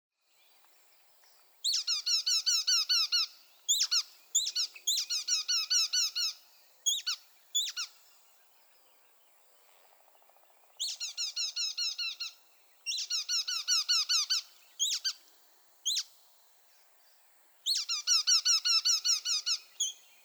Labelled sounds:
Brown-headed Nuthatch (Sitta pusilla)
- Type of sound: song
- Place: Three Lakes WMA, Kenansville, Osceola, Florida, United States
- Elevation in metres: 20
- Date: 2013-06-08 08:35
- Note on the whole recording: bird seen, no playback